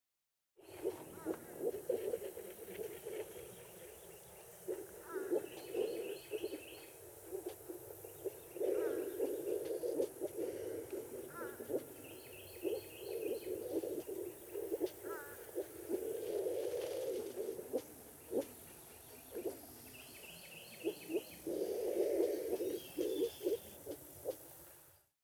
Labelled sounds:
Black Vulture (Coragyps atratus)
- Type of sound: call
- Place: Orlando Wetlands, Christmas, Orange County, Florida, United States
- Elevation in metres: 0
- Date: 2013-10-08 10:27
- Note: some interaction calls from a few birds among a couple of dozen on the ground, heavily filtered to remove small aircraft noise